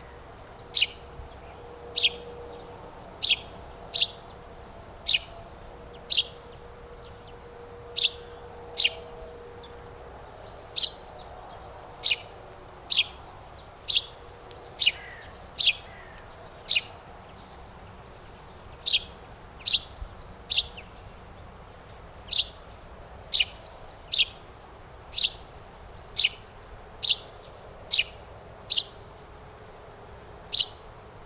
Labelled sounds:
Eurasian Tree Sparrow (Passer montanus)
- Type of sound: call